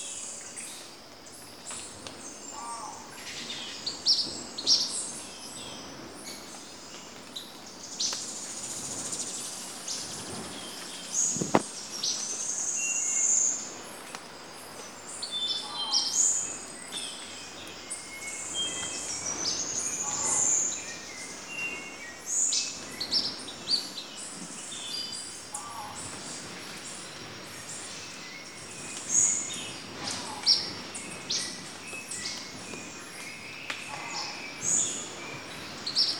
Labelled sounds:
Ornate Flycatcher (Myiotriccus ornatus)